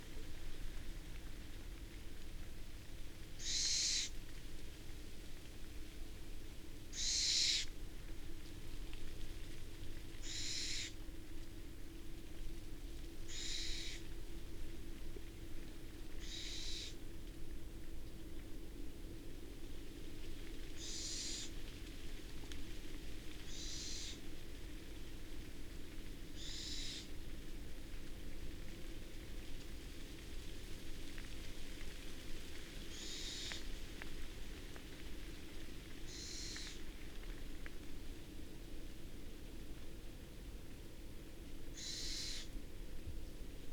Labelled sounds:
Little Owl (Athene noctua)
- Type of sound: call
- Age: juvenile
- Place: Ryedale District (near Helperthorpe), North Yorkshire, England, United Kingdom
- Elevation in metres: 70
- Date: 2017-07-02 22:32
- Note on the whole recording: Little owl call ... fledgling ... not filtered ... parabolic ... background noise ... recorded close to nest site